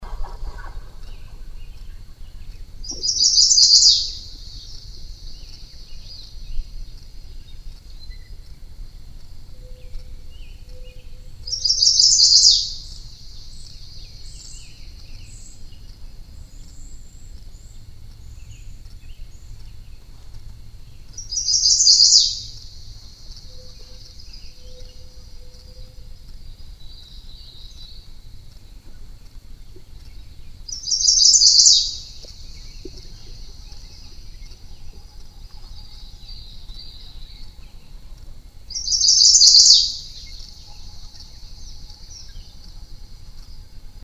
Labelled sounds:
Chestnut-sided Warbler (Setophaga pensylvanica)
- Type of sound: song
- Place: Watts Flats Wildlife Management Area, Harmony (near Panama), Chautauqua County, New York, United States
- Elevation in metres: 440
- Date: 2018-06-07 07:30